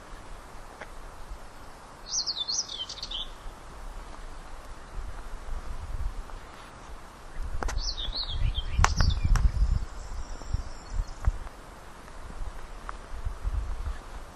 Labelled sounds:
Common Whitethroat (Curruca communis)
- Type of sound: song
- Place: Gravina in Puglia, Città Metropolitana di Bari, Puglia, Italy
- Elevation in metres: 420
- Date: 2015-05-14 16:30